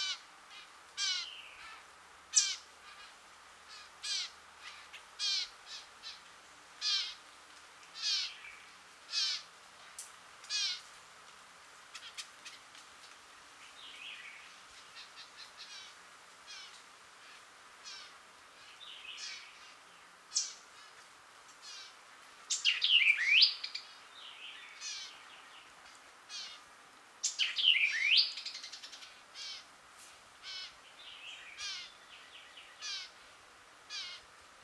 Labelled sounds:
White-eyed Vireo (Vireo griseus)